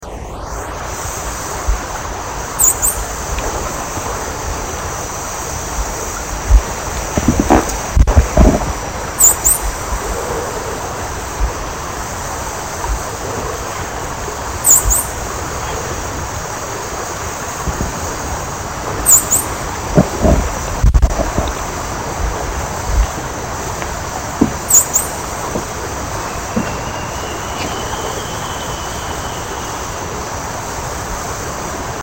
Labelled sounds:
Yellow-shouldered Grosbeak (Parkerthraustes humeralis)
- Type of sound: song
- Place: Manu Wildlife Centre, Madre de Dios, Peru
- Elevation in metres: 320